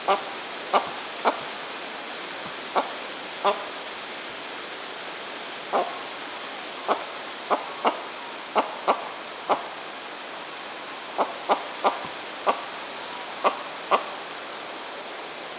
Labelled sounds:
Western Capercaillie (Tetrao urogallus)
- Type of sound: alarm call